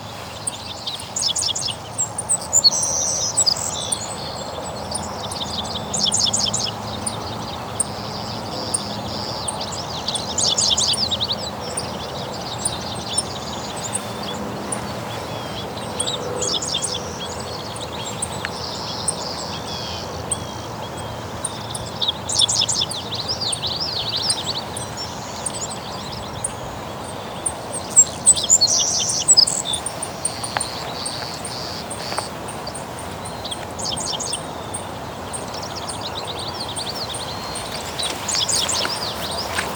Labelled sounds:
Clay-colored Sparrow (Spizella pallida)
- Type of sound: song
- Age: adult
- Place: Battle Creek Upper Afton (near Maplewood), Ramsey County, Minnesota, United States
- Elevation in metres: 300
- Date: 2023-06-25 6:38
- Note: natural vocalization from a beautiful medium tall grass wet field